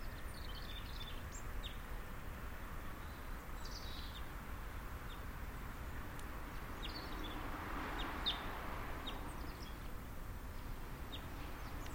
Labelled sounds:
Red Crossbill (Loxia curvirostra)